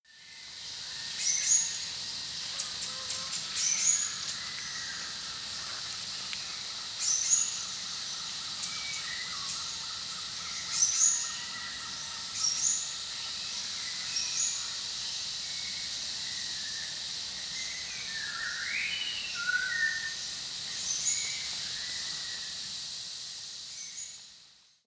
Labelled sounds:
Yellow-breasted Flowerpecker (Prionochilus maculatus)
- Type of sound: song
- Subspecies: septentrionalis
- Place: Tham Jia Substation, Khlong Saeng Wildlife Sanctuary, Suratthani Province, Thailand
- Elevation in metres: 140
- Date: 2016-05-10 07:30
- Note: Response to a multi-species mobbing call. Bird seen